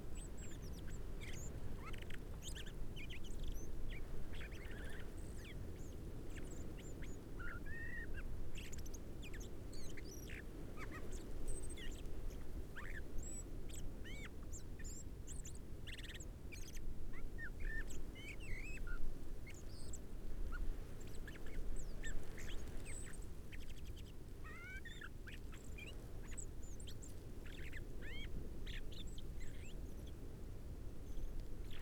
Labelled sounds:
Common Blackbird (Turdus merula)